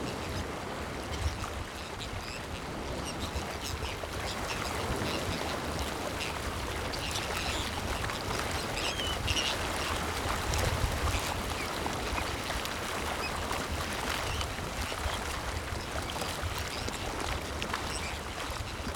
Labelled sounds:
Cabot's Tern (Thalasseus acuflavidus)